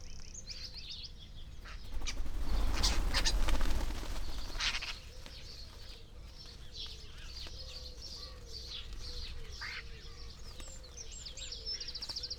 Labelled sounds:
Common Starling (Sturnus vulgaris)
- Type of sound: call
- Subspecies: vulgaris
- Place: Ryedale District (near Helperthorpe), North Yorkshire, England, United Kingdom
- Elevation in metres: 80
- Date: 2019-08-08 06:38
- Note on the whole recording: Starling calls ... not filtered ... SASS on tripod ... background noise ... taken from extended recording ... birds coming to flock in a hedgerow